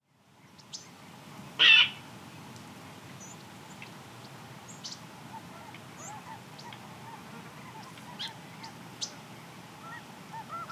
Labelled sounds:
Virginia Rail (Rallus limicola)
- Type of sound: call
- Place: Sonny Bono Salton Sea National Wildlife Refuge, near Calipatria, Imperial County, California, United States
- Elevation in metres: -70
- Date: 2017-02-15 10:32